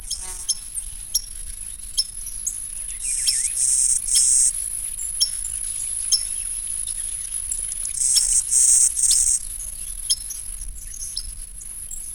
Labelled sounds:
Yellow-browed Sparrow (Ammodramus aurifrons)
- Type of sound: song
- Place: Boca de Macareo, Delta Amac, Venezuela
- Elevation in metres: 20
- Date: 1994-10-19 09:15
- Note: ID certainty 100%. (Archiv. tape 13 side A track 14 seq. A)